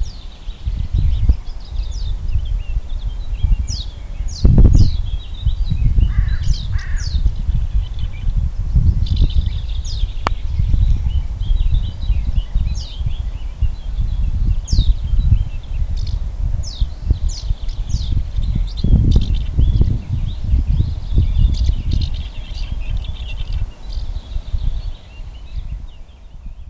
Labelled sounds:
Common House Martin (Delichon urbicum)